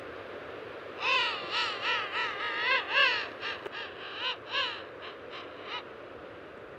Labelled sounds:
King Penguin (Aptenodytes patagonicus)
- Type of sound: call
- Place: Bahia Inutil, San Clemente, XII Region, Chile
- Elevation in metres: 0
- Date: 2015-04-15 15:00